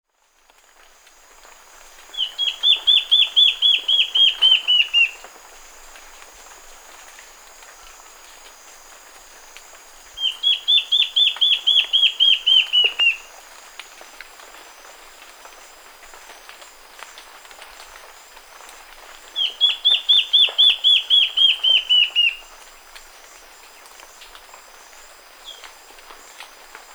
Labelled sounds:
Black-faced Antbird (Myrmoborus myotherinus)
- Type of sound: canto
- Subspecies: proximus
- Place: Linha C-30, Brazil
- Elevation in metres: 100
- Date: 2018-08-05 18:05